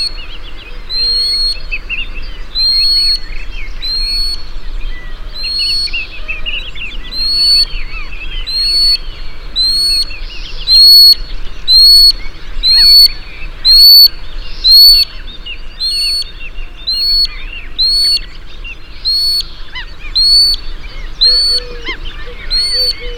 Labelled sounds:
Common Sandpiper (Actitis hypoleucos)